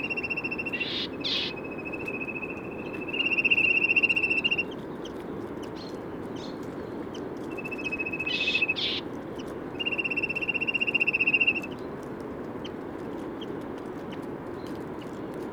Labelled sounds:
Corsican Nuthatch (Sitta whiteheadi)